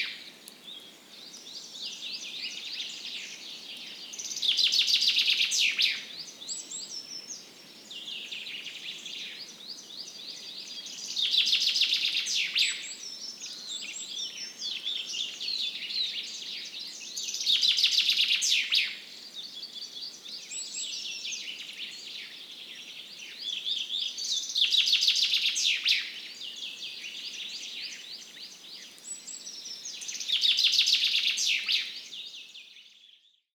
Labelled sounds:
Common Chaffinch (Fringilla coelebs)
- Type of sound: song